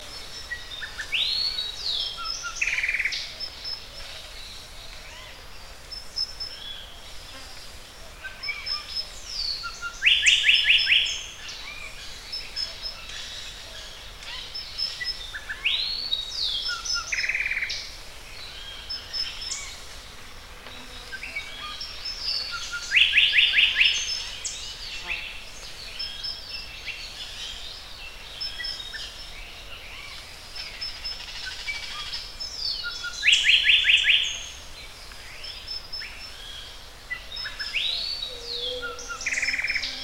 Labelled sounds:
Sinaloa Wren (Thryophilus sinaloa)
- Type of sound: song
- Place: Singayta, San Blas, Nayarit 50 -, Mexico
- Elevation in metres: 100
- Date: 2002-03-31 11:00